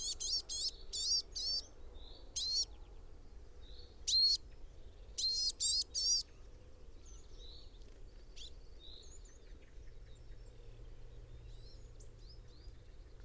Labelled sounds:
Coal Tit (Periparus ater)
- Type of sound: call
- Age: juvenile
- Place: Ryedale District (near West Lutton), North Yorkshire, England, United Kingdom
- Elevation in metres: 100
- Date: 2017-07-14 06:36
- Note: Coal tit calls ... not filtered ... parabolic ... background noise